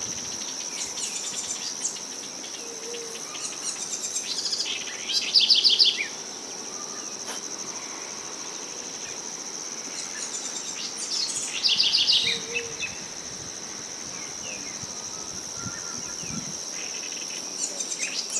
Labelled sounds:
House Wren (Troglodytes aedon)
- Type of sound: song